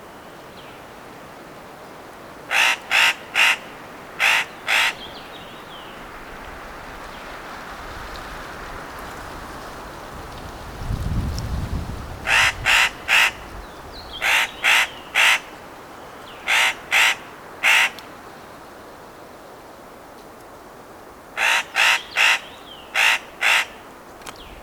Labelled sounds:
Spotted Nutcracker (Nucifraga caryocatactes)